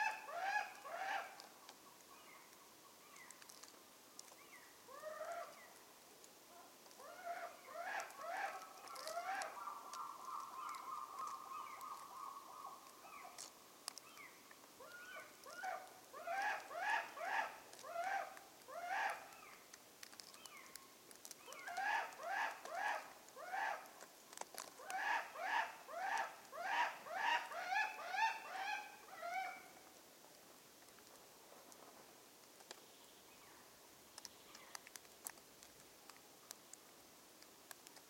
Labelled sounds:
Northern Goshawk (Accipiter gentilis)
- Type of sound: call